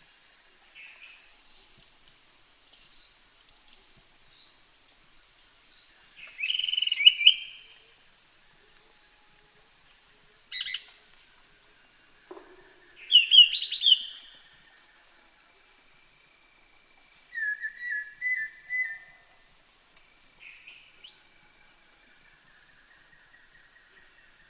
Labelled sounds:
Lawrence's Thrush (Turdus lawrencii)
- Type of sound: song